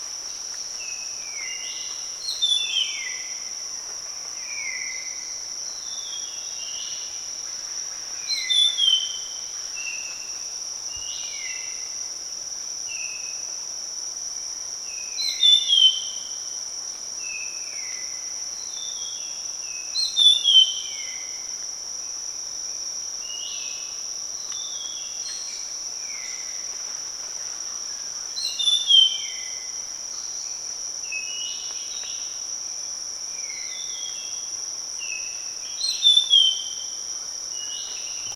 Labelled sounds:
Malayan Black-capped Babbler (Pellorneum nigrocapitatum)
- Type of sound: song